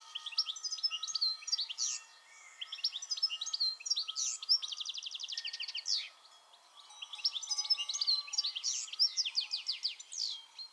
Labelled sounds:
European Goldfinch (Carduelis carduelis)
- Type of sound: song
- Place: Les Rousses, Jura, Franche-Comté, France
- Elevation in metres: 1000
- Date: 2015-05-08 14:00